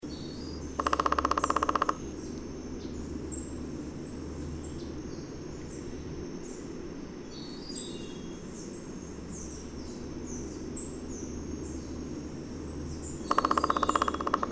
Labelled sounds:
Rufous-winged Woodpecker (Piculus simplex)
- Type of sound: drumming
- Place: Quebrada Gonzalez, Braulio Carrillo NP, Limon, Costa Rica
- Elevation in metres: 400
- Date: 2011-02-10 09:30
- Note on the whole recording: in response to playback of XC71544; heavy background noise from a nearby highway